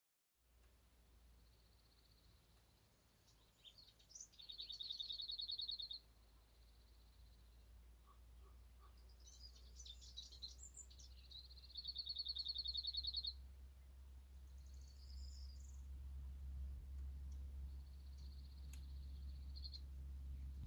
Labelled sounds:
Cirl Bunting (Emberiza cirlus)
- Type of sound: song
- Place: Caccuri, Province of Crotone, Calabria, Italy
- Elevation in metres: 550
- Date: 2021-04-25 14:08